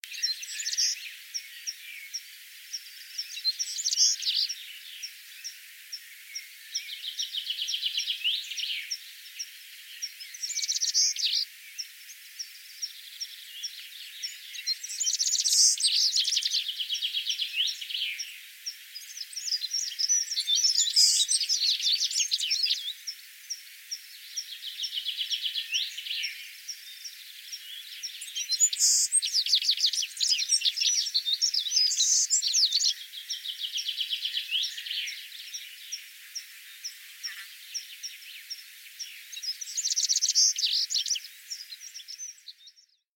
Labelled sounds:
Citril Finch (Carduelis citrinella)
- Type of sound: song
- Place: Habkern, Interlaken District, Canton of Bern, Switzerland
- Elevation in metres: 1500
- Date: 2015-06-07 07:30